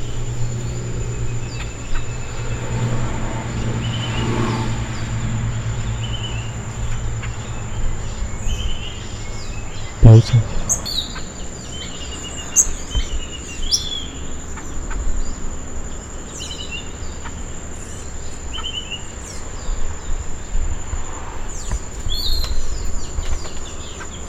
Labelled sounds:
Scaly-breasted Hummingbird (Phaeochroa cuvierii)
- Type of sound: song